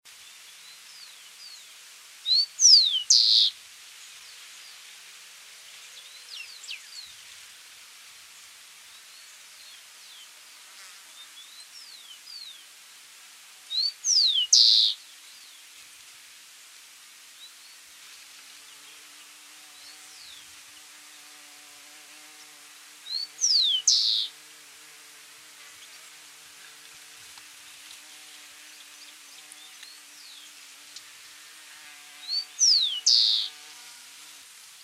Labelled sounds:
Rufous-collared Sparrow (Zonotrichia capensis)
- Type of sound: subsong
- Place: La Siberia, Santa Cruz, Bolivia
- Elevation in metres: 3100
- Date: 2021-02-22 13:20
- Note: DCB 826-16